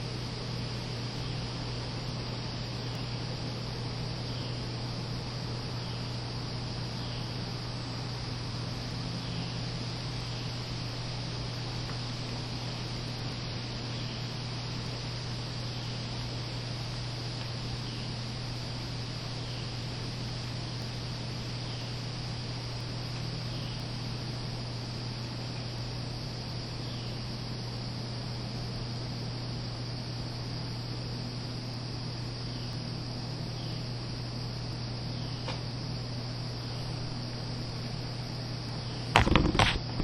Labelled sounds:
Carolina Wren (Thryothorus ludovicianus)
- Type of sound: song